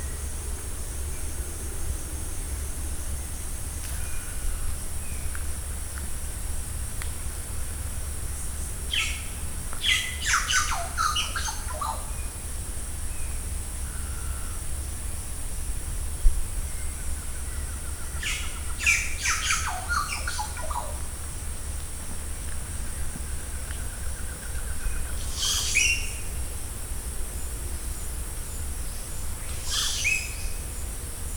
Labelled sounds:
Yellow-rumped Cacique (Cacicus cela)
- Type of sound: song